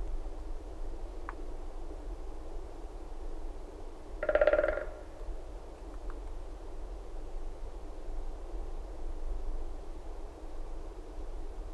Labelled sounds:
Great Spotted Woodpecker (Dendrocopos major)